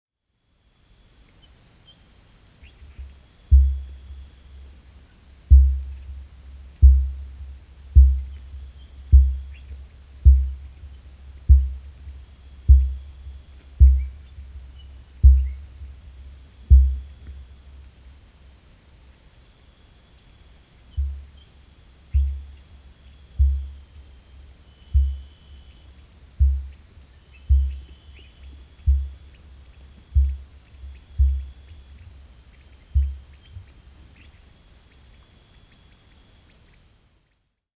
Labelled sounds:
Emu (Dromaius novaehollandiae)
- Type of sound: drumming
- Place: Paroo Darling National Park, New South Wales, Australia
- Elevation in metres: 120
- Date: 2020-08-29 23:30
- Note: Two birds drumming at night